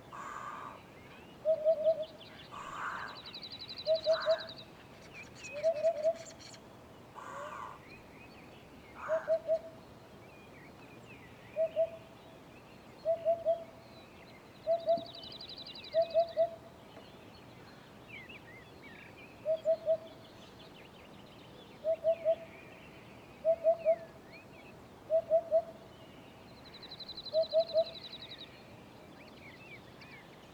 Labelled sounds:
Eurasian Hoopoe (Upupa epops)
- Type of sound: song